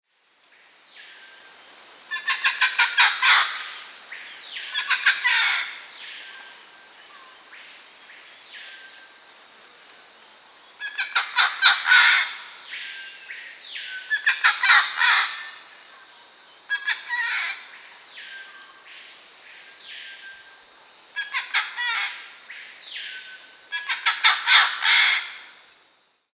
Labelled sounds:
Red-throated Caracara (Ibycter americanus)
- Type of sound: call
- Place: La Escalera, Sierra de Lema, Bolívar, Venezuela
- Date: 2008-08-11